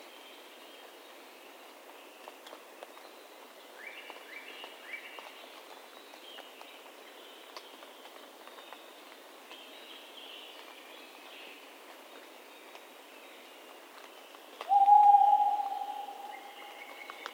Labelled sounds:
Tawny Owl (Strix aluco)
- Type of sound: song